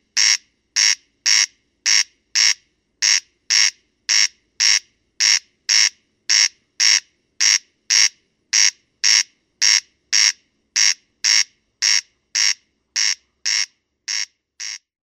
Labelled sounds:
Corn Crake (Crex crex)
- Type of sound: song